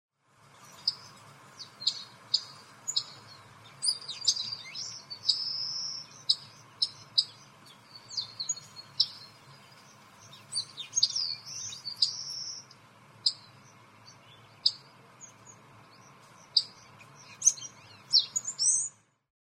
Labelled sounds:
Bar-breasted Firefinch (Lagonosticta rufopicta)
- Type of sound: call
- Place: Gibe Gorge, Ethiopia
- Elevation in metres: 1130
- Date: 2011-02-20 12:30